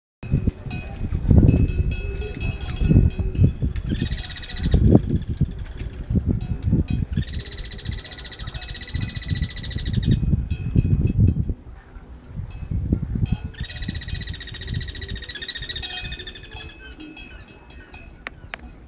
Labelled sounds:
Guira Cuckoo (Guira guira)
- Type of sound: song
- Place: Assentamentos no pé da Serra Grande-Pão de Açúcar-alagoas-Brasil, Brazil
- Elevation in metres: 80
- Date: 2012-08-22 14:04